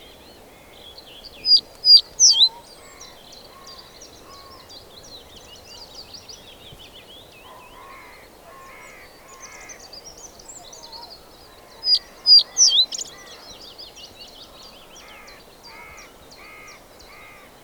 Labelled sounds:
Common Reed Bunting (Emberiza schoeniclus)
- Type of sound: song
- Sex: male
- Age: adult
- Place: Whixall, Shropshire, England, United Kingdom
- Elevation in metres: 90
- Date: 2022-04-26 06:45
- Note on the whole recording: Male Reed Bunting singing on a lowland raised peat bog. Recorded with a Tascam DR-100 mkIII, Sennheiser ME66 microphone in a Rode Blimp